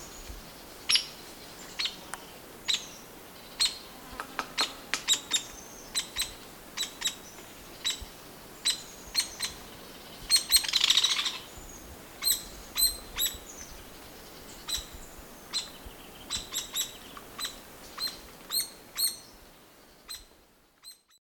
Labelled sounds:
Hairy Woodpecker (Leuconotopicus villosus)
- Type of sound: call